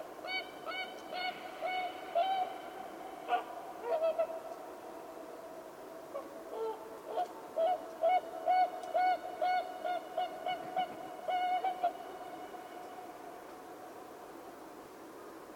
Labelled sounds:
Whooper Swan (Cygnus cygnus)